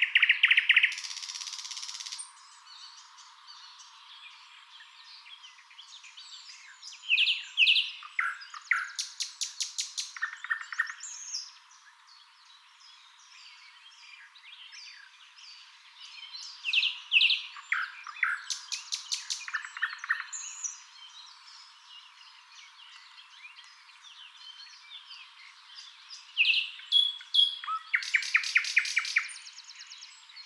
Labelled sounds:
Thrush Nightingale (Luscinia luscinia)
- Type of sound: song